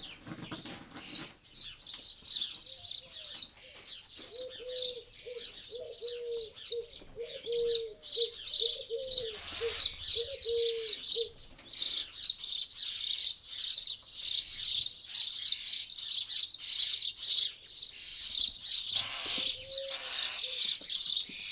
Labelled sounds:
House Sparrow (Passer domesticus)
- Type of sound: call